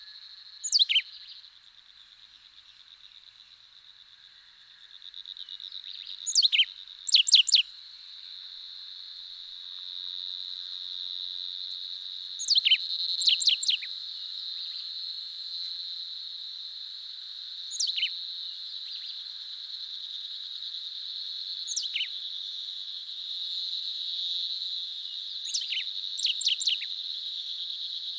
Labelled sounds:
Rusty Sparrow (Aimophila rufescens)
- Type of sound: song
- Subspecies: rufescens
- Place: Tacámbaro, Michoacán, Mexico
- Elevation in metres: 1300
- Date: 2020-07-11 16:00